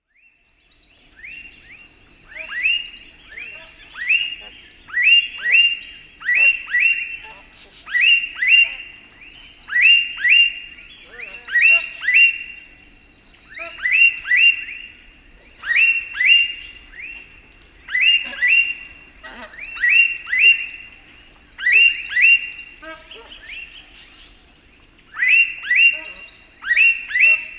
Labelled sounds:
Blue-faced Honeyeater (Entomyzon cyanotis)
- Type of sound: song
- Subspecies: griseigularis
- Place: Chong Swamp, Oyala-Thumutang NP, Queensland, Australia
- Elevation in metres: 70
- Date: 2018-08-31 05:30
- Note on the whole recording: Typical upslurred whistles at dawn